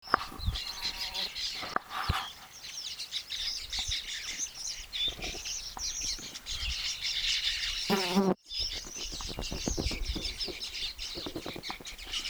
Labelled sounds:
Red-billed Quelea (Quelea quelea)
- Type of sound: call
- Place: Florisbad Quarternary Research Station, patch with karroid shrubs and thorn trees, Soutpan, Free State, South Africa
- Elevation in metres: 1300
- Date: 2022-05-10 08:30